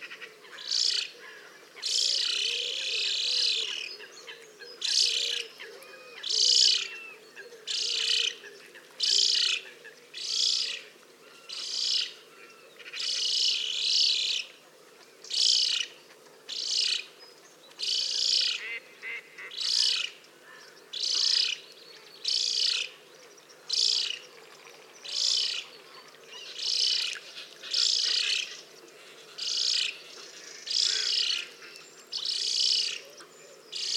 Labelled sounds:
Eurasian Spoonbill (Platalea leucorodia)
- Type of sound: call